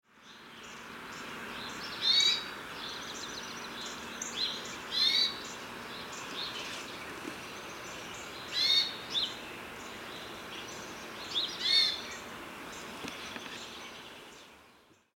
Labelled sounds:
Hermit Thrush (Catharus guttatus)
- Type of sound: call
- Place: Powderhorn Park, Minneapolis, Hennepin, Minnesota, United States
- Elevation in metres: 260
- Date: 2013-04-17 06:33